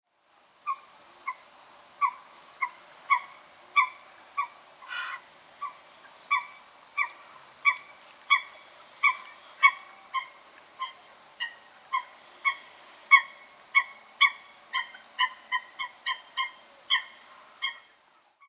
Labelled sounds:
Eurasian Coot (Fulica atra)
- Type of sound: call
- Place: Het Riels Hoefke (near Goirle), Goirle, Noord-Brabant, Netherlands
- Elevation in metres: 20
- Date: 2019-02-15 20:00